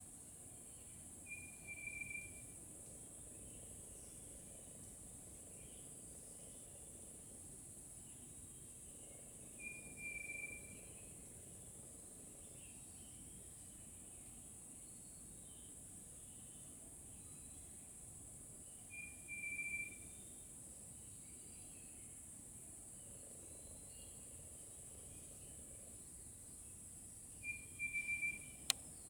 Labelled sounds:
Rufous-capped Babbler (Cyanoderma ruficeps)
- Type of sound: call
- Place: Hong Kong, Tai Po District, New Territories, China
- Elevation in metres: 170
- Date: 2020-05-03 15:00